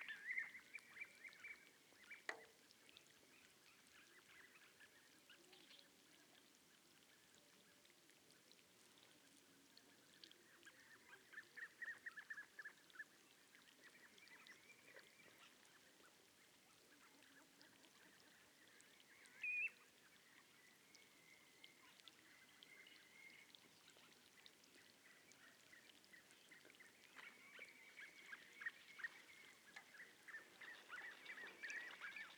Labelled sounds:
Common Ringed Plover (Charadrius hiaticula)